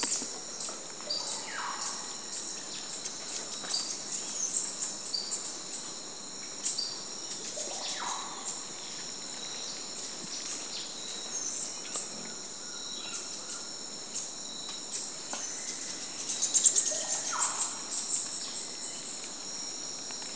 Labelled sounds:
Green-and-gold Tanager (Tangara schrankii)
- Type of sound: call
- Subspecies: schrankii
- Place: Rio Bigal Biological Reserve, Orellana, Ecuador
- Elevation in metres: 950
- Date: 2017-11-08 11:30